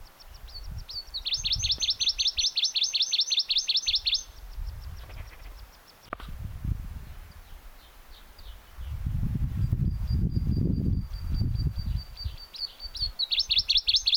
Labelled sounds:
Barratt's Warbler (Bradypterus barratti)
- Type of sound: call